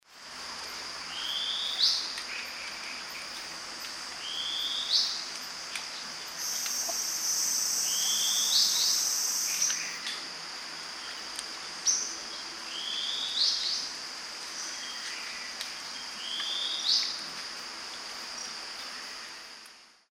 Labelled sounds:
Yellow-breasted Boatbill (Machaerirhynchus flaviventer)
- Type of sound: song
- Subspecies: albigula
- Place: Upper Nena River, West Sepik Province, Papua New Guinea
- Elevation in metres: 475
- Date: 2009-10-13 08:15